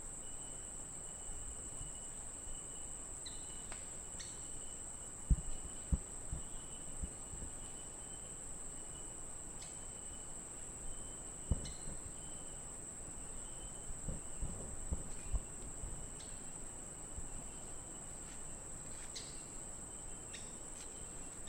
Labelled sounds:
Giant Sunbird (Dreptes thomensis)
- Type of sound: song